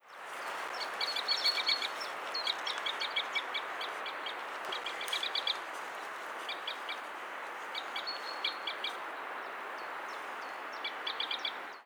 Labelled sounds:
Red Crossbill (Loxia curvirostra)
- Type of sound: excitement
- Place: Kõrgessaare Parish, Hiiumaa, Estonia
- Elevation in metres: 20
- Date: 2021-05-10 07:00
- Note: A flock near drinking site. HPF, NR, strong wind. By J. Rochefort: Again N5 ECs! Really a lot of N5 birds during those days